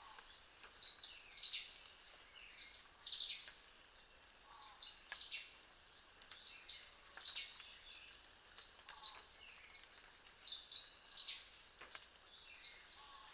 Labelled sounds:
Ochre-breasted Tanager (Chlorothraupis stolzmanni)
- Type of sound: song